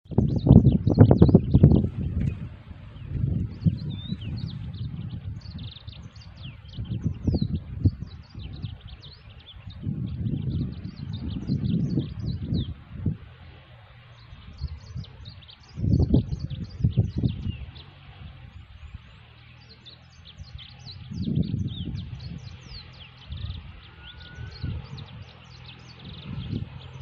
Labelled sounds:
Reichenow's Seedeater (Crithagra reichenowi)
- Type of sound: song
- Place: Mandegee farm, oloitoktok, Kenya
- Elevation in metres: 1500
- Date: 2020-11-08 10:23